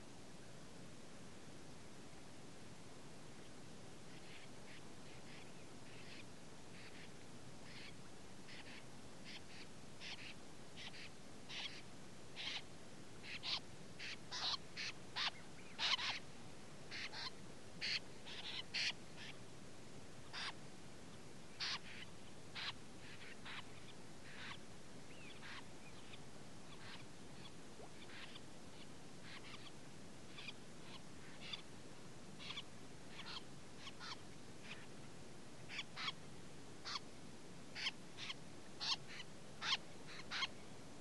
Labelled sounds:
Common Snipe (Gallinago gallinago)
- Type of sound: nocturnal flight call
- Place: Barleycove, County Cork, Ireland
- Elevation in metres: 0
- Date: 2022-12-08 04:00